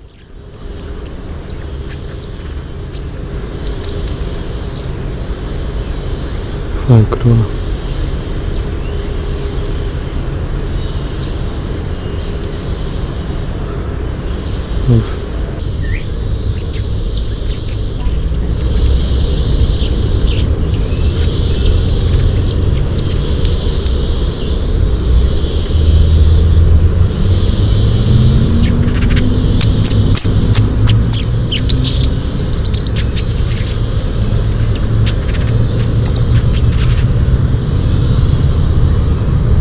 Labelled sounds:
Scaly-breasted Hummingbird (Phaeochroa cuvierii)
- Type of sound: song